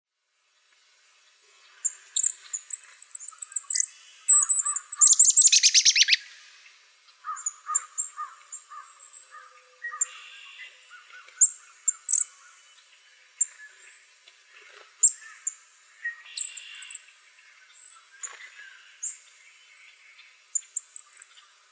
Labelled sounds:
Golden-crowned Kinglet (Regulus satrapa)
- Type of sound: call, song
- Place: Marais du Nord, La Jacques-Cartier, Québec, Canada
- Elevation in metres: 150
- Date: 2012-04-09 07:55